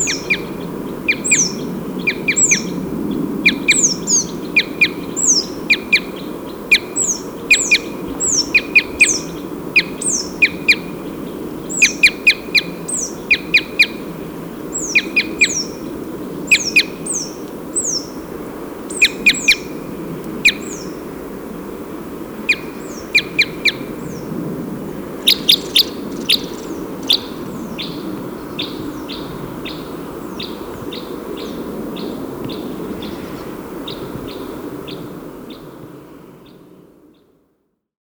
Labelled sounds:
Red Crossbill (Loxia curvirostra)